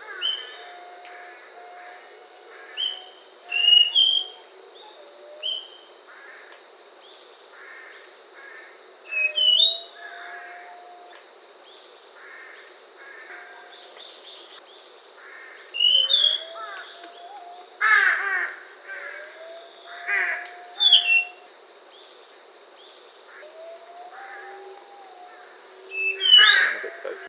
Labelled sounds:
Ryukyu Flycatcher (Ficedula owstoni)
- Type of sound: song